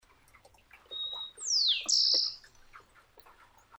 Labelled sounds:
Rufous-collared Sparrow (Zonotrichia capensis)
- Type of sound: song, subsong
- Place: Florencia, Caquetá, Colombia
- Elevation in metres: 1400
- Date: 2020-06-11 12:00